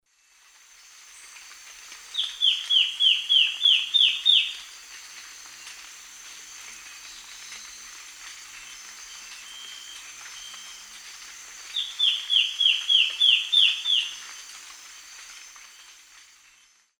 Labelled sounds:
Stub-tailed Antbird (Sipia berlepschi)
- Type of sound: song
- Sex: male
- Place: Esmeraldas: Playa de Oro, village and vicinity, Río Santiago, Ecuador
- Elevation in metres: 60
- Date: 1997-12-04